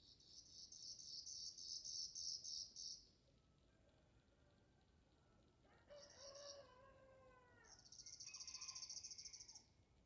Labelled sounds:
Cyprus Wheatear (Oenanthe cypriaca)
- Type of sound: song